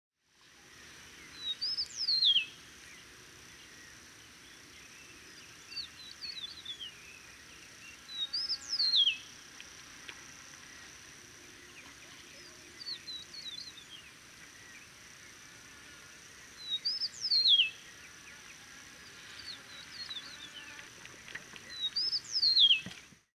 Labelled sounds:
Eastern Meadowlark (Sturnella magna)
- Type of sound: song
- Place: Zanderij, Airport area, Suriname
- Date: 2014-03-14